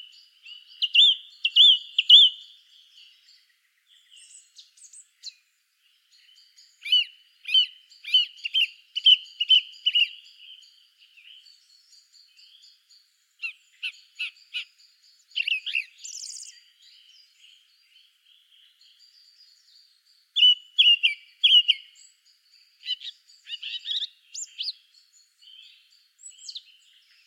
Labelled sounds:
Song Thrush (Turdus philomelos)
- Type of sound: song